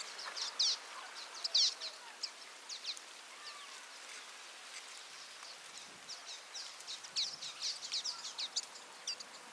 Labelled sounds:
Common Waxbill (Estrilda astrild)
- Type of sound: call
- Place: Rui Vaz, São Domingos, Cape Verde
- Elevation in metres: 800
- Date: 2022-03-06 09:00